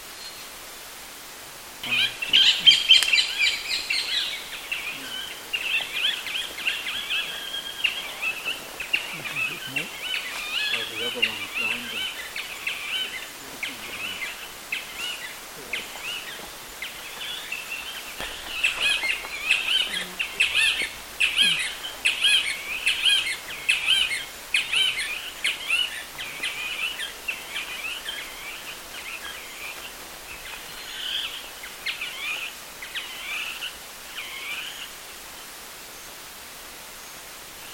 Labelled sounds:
Cinnamon-banded Kingfisher (Todiramphus australasia)
- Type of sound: call, song
- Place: Wetar Island, Indonesia
- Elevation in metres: 190
- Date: 2014-10-12 10:00